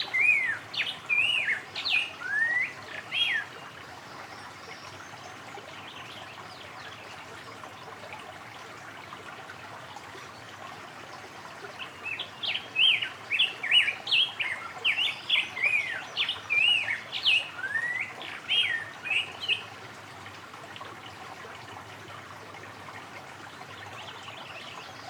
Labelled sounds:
Black-headed Grosbeak (Pheucticus melanocephalus)
- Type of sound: song